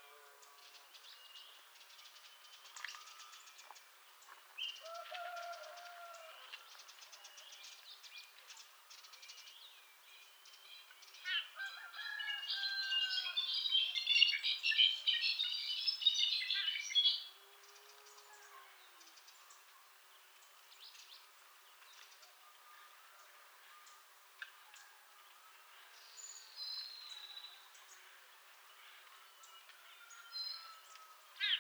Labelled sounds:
Black-vented Oriole (Icterus wagleri)
- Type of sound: call